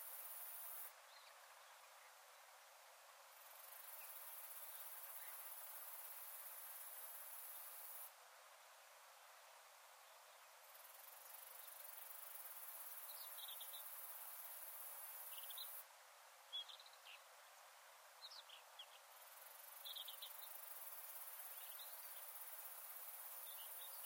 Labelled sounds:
Rufous-tailed Scrub Robin (Cercotrichas galactotes)